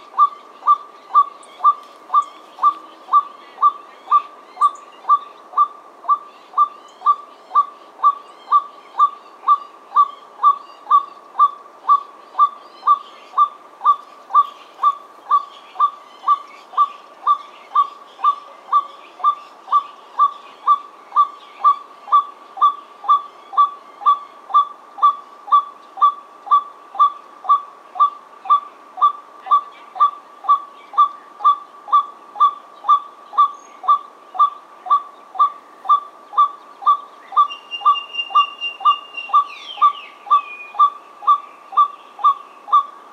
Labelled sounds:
White-breasted Waterhen (Amaurornis phoenicurus)
- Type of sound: call